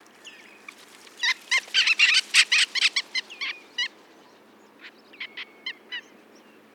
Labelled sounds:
Bar-tailed Godwit (Limosa lapponica)
- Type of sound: call, flight call
- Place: Hauxley, Northumberland, England, United Kingdom
- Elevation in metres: 0
- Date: 1998-09-20 07:00
- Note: small group taking off from shore